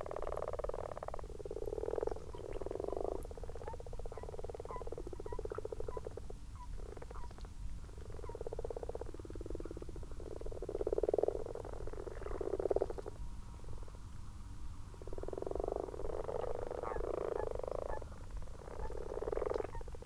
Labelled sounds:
Common Frog (Rana temporaria)
- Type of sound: advertisement call